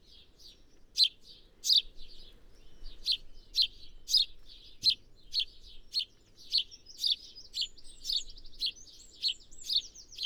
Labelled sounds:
House Sparrow (Passer domesticus)
- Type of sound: call